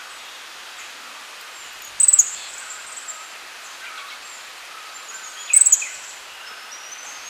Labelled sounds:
Pale-billed Flowerpecker (Dicaeum erythrorhynchos)
- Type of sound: song
- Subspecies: ceylonense
- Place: Kalawana (near Weddagala), Ratnapura, Sabaragamuwa Province, Sri Lanka
- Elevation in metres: 280
- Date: 2007-03-07 12:00
- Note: One in small trees at Blue Magpie Lodge